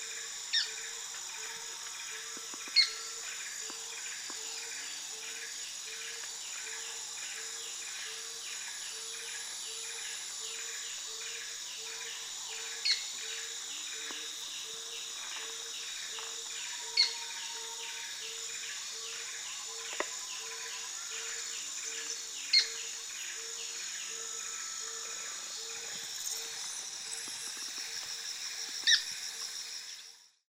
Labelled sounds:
Rufous Piculet (Sasia abnormis)